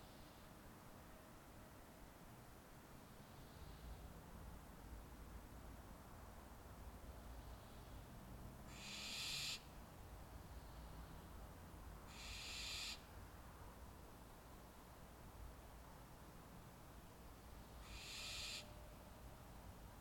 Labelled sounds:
Western Barn Owl (Tyto alba)